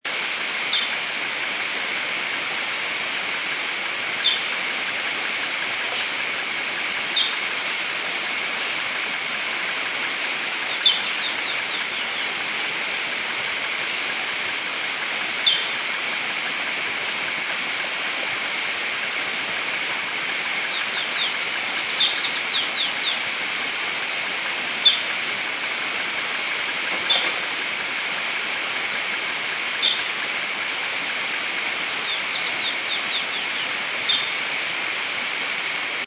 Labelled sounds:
Chestnut-bellied Seed Finch (Sporophila angolensis)
- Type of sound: call, song
- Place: Mata de Aldeia, Camaragibe, Pernambuco, Brazil
- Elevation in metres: 30
- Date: 2004-09-19 08:00